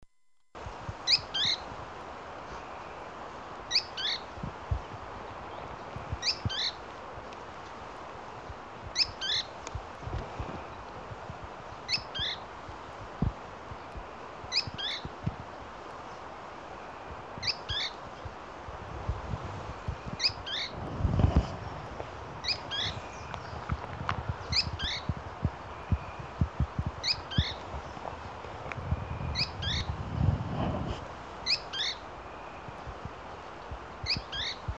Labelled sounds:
Azara's Spinetail (Synallaxis azarae)
- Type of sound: song
- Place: Chilifruta, Junín, Peru
- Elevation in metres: 3300
- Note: This is the undescribed form from the Mantaro region